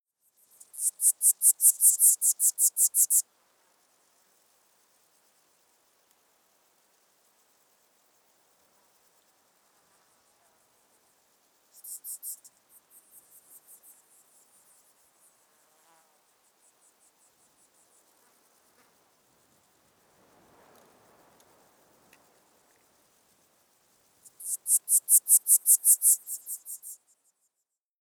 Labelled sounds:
Mieg's Saddle Bush-cricket (Neocallicrania miegii)
- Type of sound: calling song
- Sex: male
- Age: adult
- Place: Monton de Trigo, Segovia, Castilla y León, Spain
- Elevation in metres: 2000
- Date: 2017-07-14 21:40
- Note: Same individual as XC779295. Temperature unknown. High-pass filtered. dr100mkIII + me66